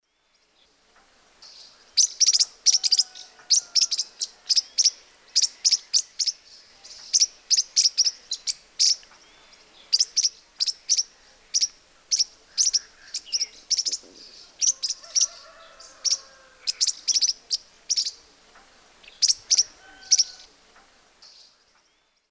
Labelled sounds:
Pacific Parrotlet (Forpus coelestis)
- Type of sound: call
- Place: Loja: SW of Zapotillo, Ecuador
- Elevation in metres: 150
- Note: Moore et al. 2013: Bird Sounds of Ecuador DVD Single perched bird